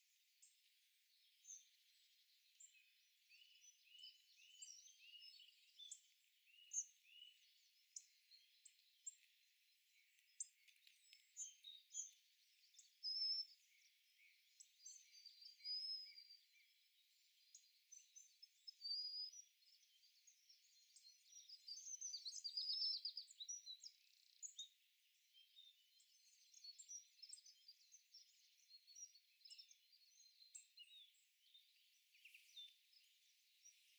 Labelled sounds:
Hawfinch (Coccothraustes coccothraustes)
- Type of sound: call, flight call, song
- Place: Oldenburg, Niedersachsen, Germany
- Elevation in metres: 10
- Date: 2021-03-14 09:30